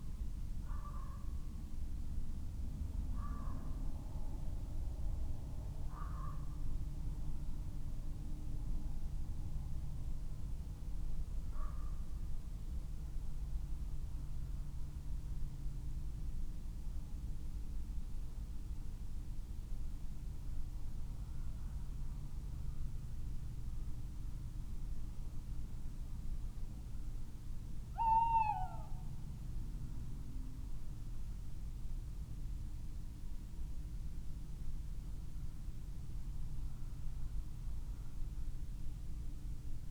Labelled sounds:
Tawny Owl (Strix aluco)